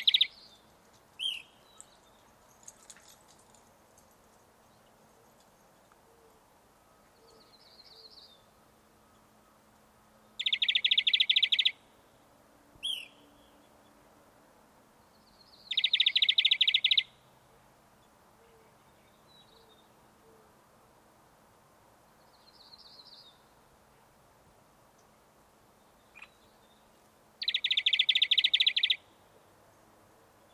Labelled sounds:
Juniper Titmouse (Baeolophus ridgwayi)
- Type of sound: song